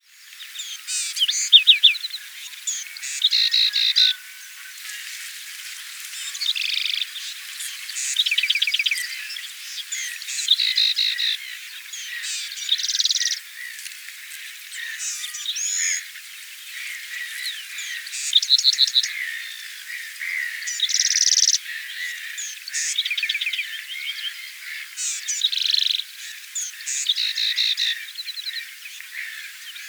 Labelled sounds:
Grass Wren (Cistothorus platensis)
- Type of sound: song
- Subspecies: hornensis
- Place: Tranque La Cadellada, Batuco, Región Metropolitana, Chile
- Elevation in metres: 500
- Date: 2015-09-18 16:30